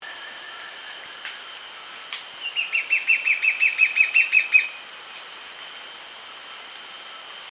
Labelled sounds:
White-flanked Antwren (Myrmotherula axillaris)
- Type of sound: song
- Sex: male
- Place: Cristalino Jungle Lodge-Taboca Trail, Alta Floresta, Mato Grosso, Brazil
- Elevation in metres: 260
- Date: 2018-10-27 08:00
- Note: About 15ft away in terra firme forest